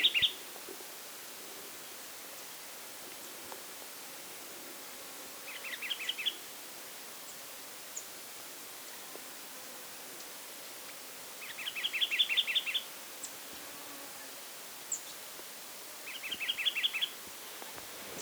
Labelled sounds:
White-browed Nuthatch (Sitta victoriae)
- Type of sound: song
- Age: adult
- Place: Mount Victoria, Chin State, Myanmar
- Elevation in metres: 3100
- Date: 2017-02-01 14:00